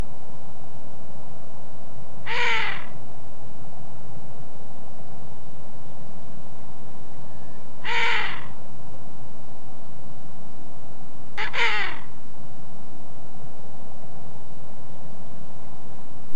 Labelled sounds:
Eurasian Wigeon (Mareca penelope)
- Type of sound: nocturnal flight call
- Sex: female
- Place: Ballyvoge, Cork, County Cork, Ireland
- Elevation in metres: 50
- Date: 2021-10-12 03:00